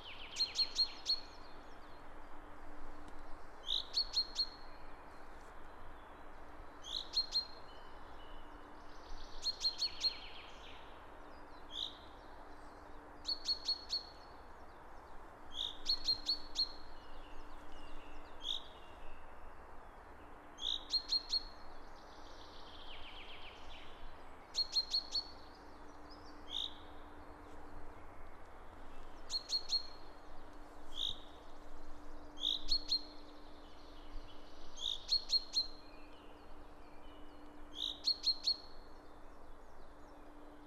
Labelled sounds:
Common Chaffinch (Fringilla coelebs)
- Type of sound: call